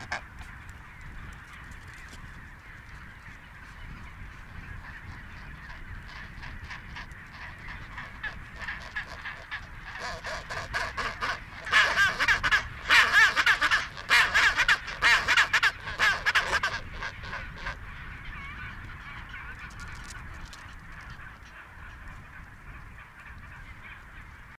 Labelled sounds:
Chinstrap Penguin (Pygoscelis antarcticus)
- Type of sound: call